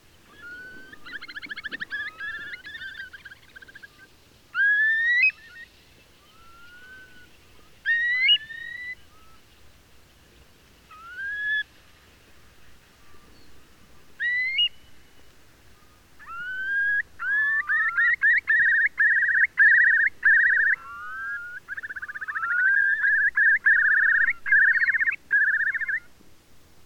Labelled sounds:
Eurasian Curlew (Numenius arquata)
- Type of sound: call
- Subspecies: orientalis
- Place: Aquoel, Kazakhstan
- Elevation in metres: 180
- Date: 2011-04-15 14:22
- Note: 35 individuals